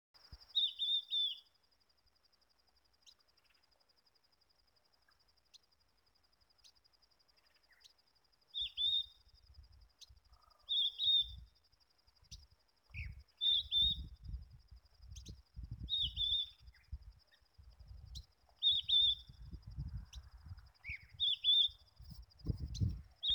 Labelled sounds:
White-browed Scrub Robin (Cercotrichas leucophrys)
- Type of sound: song
- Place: kilima safari camp, amboseli, Kenya
- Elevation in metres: 1100
- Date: 2017-06-04